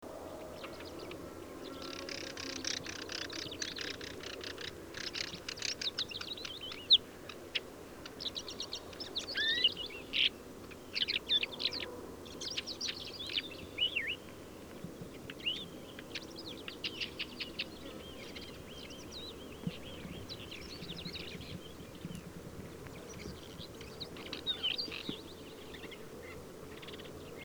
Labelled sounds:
Isabelline Wheatear (Oenanthe isabellina)
- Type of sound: song
- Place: Demirkazık, Çamardı, Nigde, Turkey
- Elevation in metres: 1800
- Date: 2000-05-11 19:00